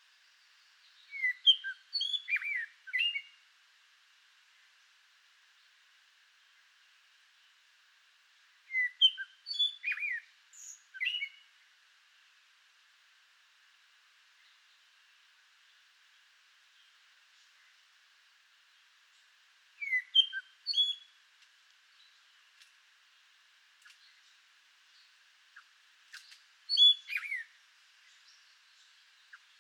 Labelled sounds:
Blue Mockingbird (Melanotis caerulescens)
- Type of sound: song